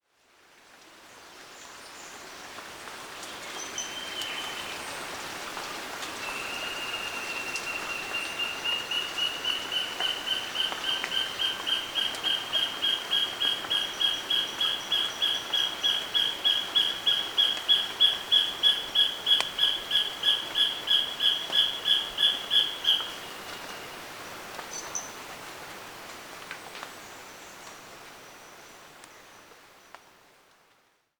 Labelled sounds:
Narino Tapaculo (Scytalopus vicinior)
- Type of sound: song
- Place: Reserva Natural río Ñambí, Vereda el Barro, Altaquer, Barbacoas, Nariño., Colombia
- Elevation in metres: 1100
- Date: 2014-02-03 07:17
- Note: Distance: 40 m to mic. ID accurancy: 100%. Habitat: understory of Low montane rain forest near to stream. Code: NAMBI _1674. TASCAM DR 100 MKII with Sennheiser ME 66